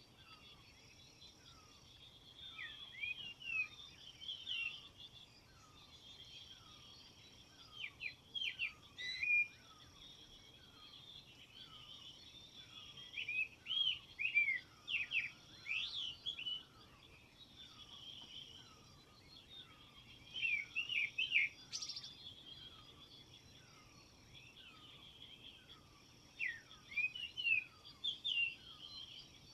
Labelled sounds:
Grey-winged Blackbird (Turdus boulboul)
- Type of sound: song